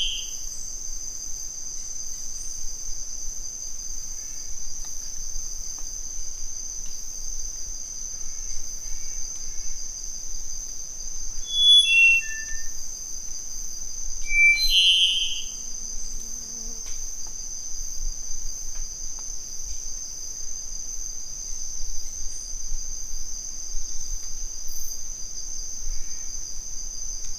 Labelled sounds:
Varied Solitaire (Myadestes coloratus)
- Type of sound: song